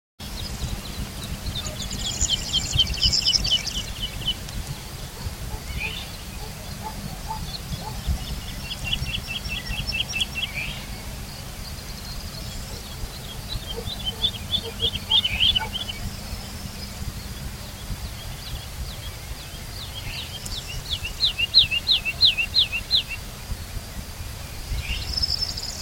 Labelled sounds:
Woodlark (Lullula arborea)
- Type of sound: song
- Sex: male
- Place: Stankovo nive, Strelcha, Pazardzhik Province, Bulgaria
- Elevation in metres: 480
- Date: 2015-06-15 19:42